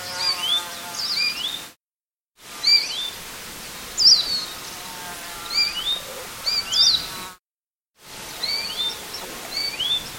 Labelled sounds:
Hawaii Amakihi (Chlorodrepanis virens)
- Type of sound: call
- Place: Waipoli rd, unpaved top section, Maui, Hawaii, United States
- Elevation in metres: 1900
- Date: 2017-08-27 14:57
- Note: Sony PCM-M10 internal microphones with Reinhardt windscreen